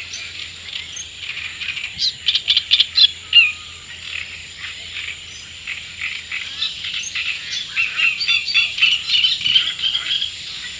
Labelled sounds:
Great Reed Warbler (Acrocephalus arundinaceus)
- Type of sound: song